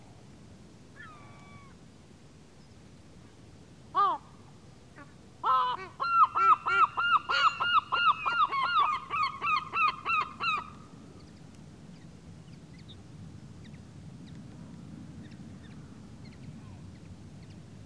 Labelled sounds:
European Herring Gull (Larus argentatus)
- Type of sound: call, long call
- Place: Ballyvoge, Cork, County Cork, Ireland
- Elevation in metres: 50
- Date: 2022-04-08 07:30